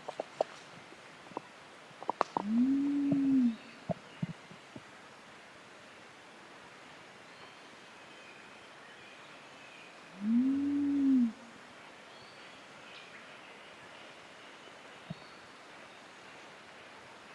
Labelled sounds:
Green Imperial Pigeon (Ducula aenea)
- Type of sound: call